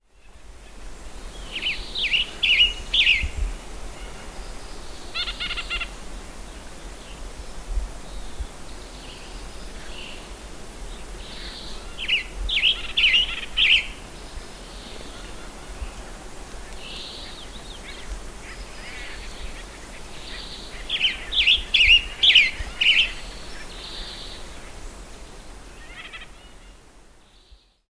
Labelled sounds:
Western Tanager (Piranga ludoviciana)
- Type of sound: song
- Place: Sawmill Flats Campground, Sierra Ancha, Gila County, Arizona, United States
- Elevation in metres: 1800
- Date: 2022-07-17 06:23